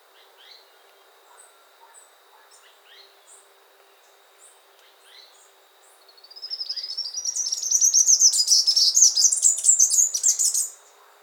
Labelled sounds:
Three-striped Warbler (Basileuterus tristriatus)
- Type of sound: song